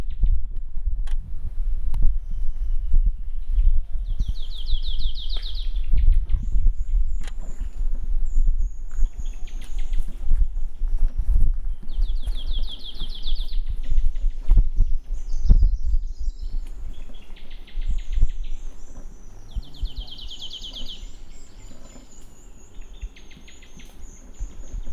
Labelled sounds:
Rand's Warbler (Randia pseudozosterops)
- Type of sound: song
- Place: Zahamena National Park, Moramanga District, Lisitra ny tanàna ny Madagasikara ara-paritàny, Madagascar
- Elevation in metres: 950
- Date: 2018-10-15 09:57